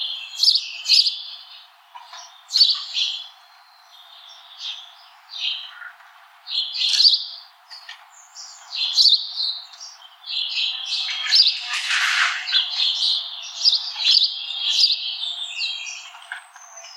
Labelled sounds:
House Sparrow (Passer domesticus)
- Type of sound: call